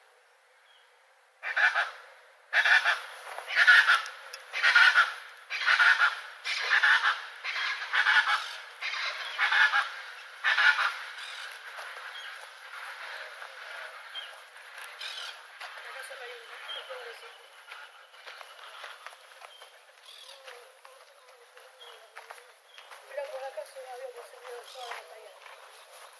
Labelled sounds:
Chaco Chachalaca (Ortalis canicollis)
- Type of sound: call
- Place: Cerro Colorado, Tulumba, Córdoba, Argentina
- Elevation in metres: 500
- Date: 2023-08-06 09:30